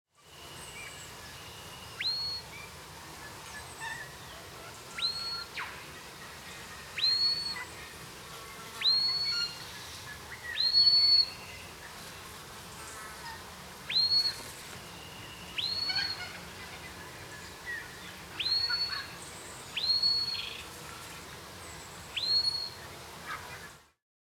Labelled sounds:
Beautiful Firetail (Stagonopleura bella)
- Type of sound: call
- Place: Bulli Tops, New South Wales, Australia
- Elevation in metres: 380
- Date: 2019-08-05 08:30